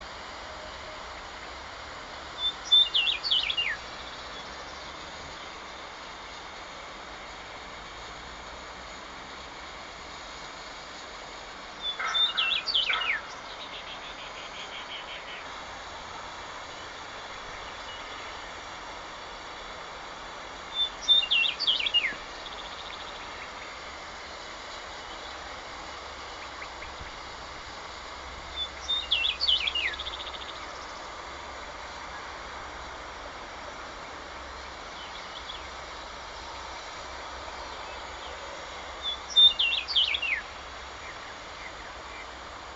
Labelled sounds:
Eastern Meadowlark (Sturnella magna)
- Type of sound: song
- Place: Cardenal Quintero, Mérida, Venezuela
- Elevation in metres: 2000
- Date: 2011-03-04 11:00